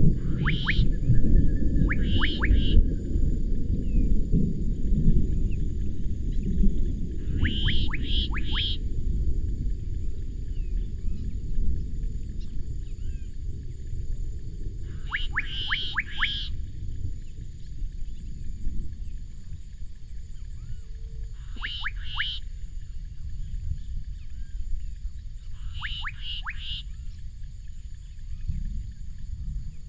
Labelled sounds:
Black-capped Donacobius (Donacobius atricapilla)